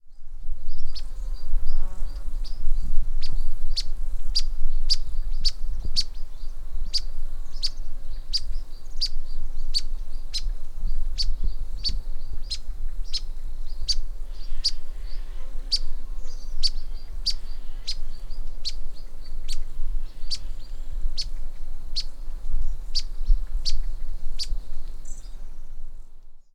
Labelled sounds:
European Pied Flycatcher (Ficedula hypoleuca)
- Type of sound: call
- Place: Coudols, France
- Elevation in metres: 500
- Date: 2012-08-10